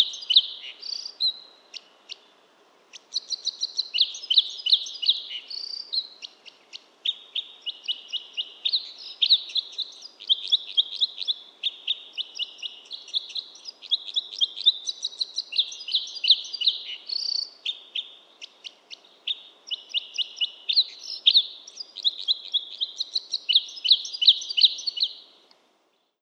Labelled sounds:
Red Crossbill (Loxia curvirostra)